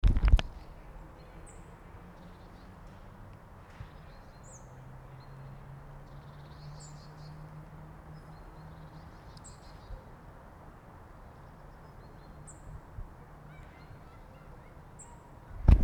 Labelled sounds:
Hawfinch (Coccothraustes coccothraustes)
- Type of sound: call
- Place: The Palace and Park (near Żmigród), trzebnicki, Województwo dolnośląskie, Poland
- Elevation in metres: 90
- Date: 2019-02-02 15:00